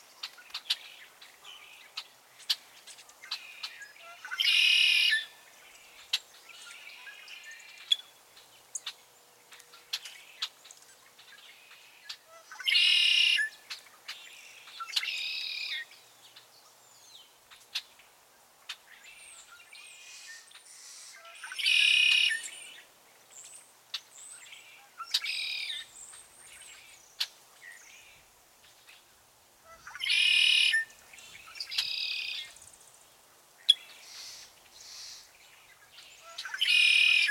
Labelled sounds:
Red-winged Blackbird (Agelaius phoeniceus)
- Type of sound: alarm call, call, song
- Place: Louisville, Boulder County, Colorado, United States
- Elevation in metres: 1700
- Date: 2018-03-06 11:20